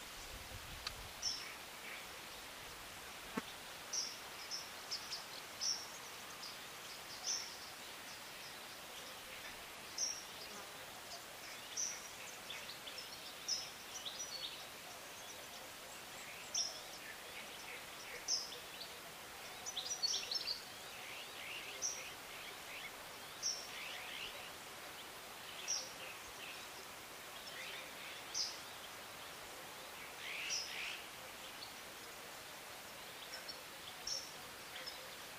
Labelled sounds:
Grey Wagtail (Motacilla cinerea)
- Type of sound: call